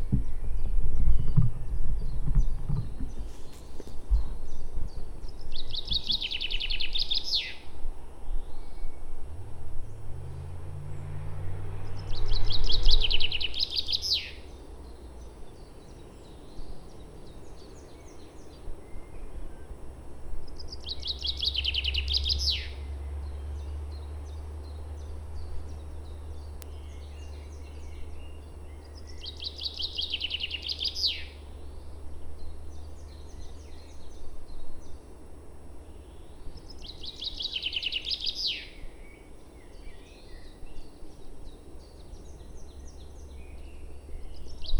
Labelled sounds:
Common Chaffinch (Fringilla coelebs)
- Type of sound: song